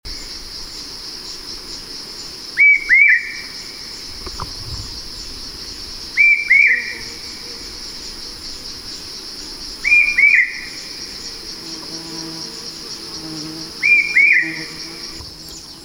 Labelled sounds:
Large Hawk-Cuckoo (Hierococcyx sparverioides)
- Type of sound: song
- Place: pangot uttarakhand, India
- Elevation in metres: 2000
- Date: 2012-05-22